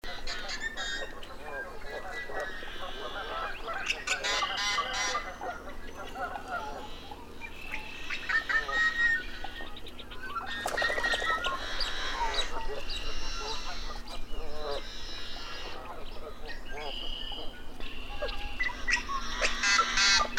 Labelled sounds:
Yellow-headed Blackbird (Xanthocephalus xanthocephalus)
- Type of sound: km south of Fishing Lake, SK call, song
- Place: Canada
- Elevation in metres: 3
- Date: 2013-05-21 07:23